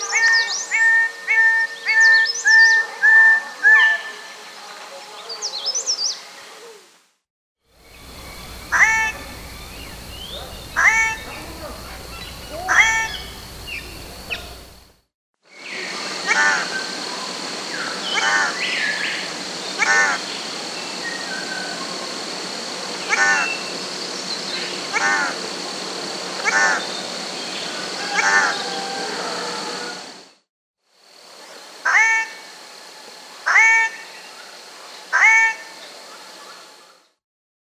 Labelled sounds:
Blue Bird-of-paradise (Paradisaea rudolphi)